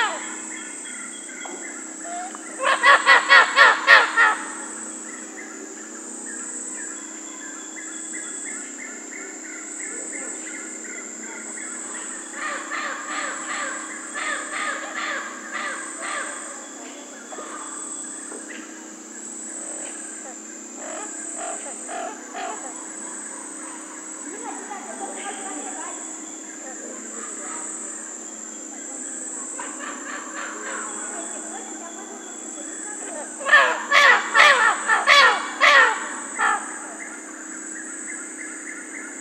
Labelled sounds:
Festive Amazon (Amazona festiva)
- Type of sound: call